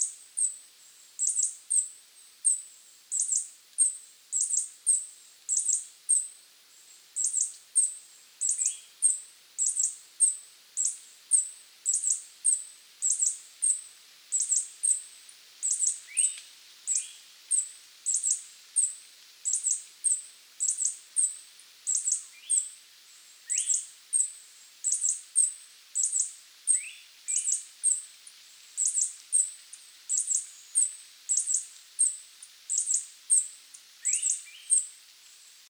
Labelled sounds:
Great-billed Hermit (Phaethornis malaris)